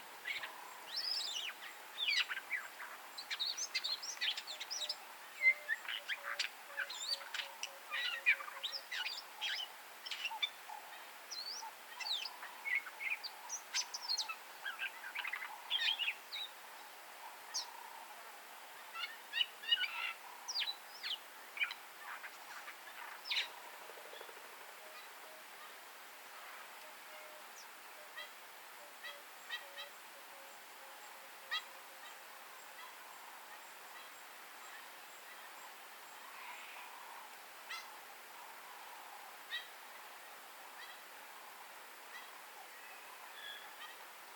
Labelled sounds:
Mocking Cliff Chat (Thamnolaea cinnamomeiventris)